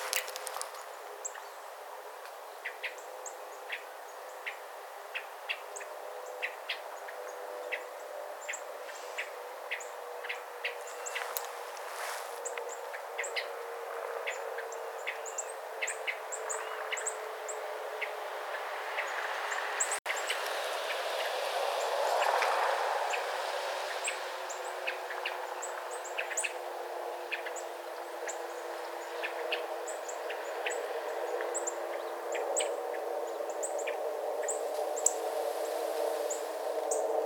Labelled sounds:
Hermit Thrush (Catharus guttatus)